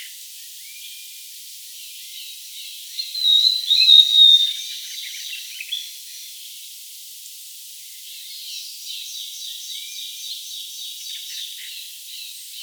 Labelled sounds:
Swynnerton's Robin (Swynnertonia swynnertoni)
- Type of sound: song